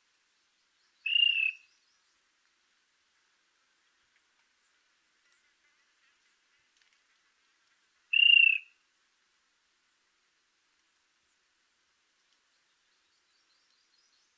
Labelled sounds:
Perija Antpitta (Grallaria saltuensis)
- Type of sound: call